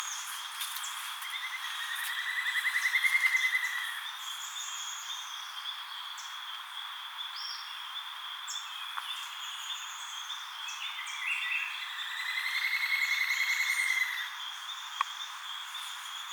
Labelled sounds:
Black-banded Woodcreeper (Dendrocolaptes picumnus)
- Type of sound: song
- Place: Parque Regional Ucumari--sector Otun-Cedral, Colombia
- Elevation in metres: 2000
- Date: 2018-09-21 11:45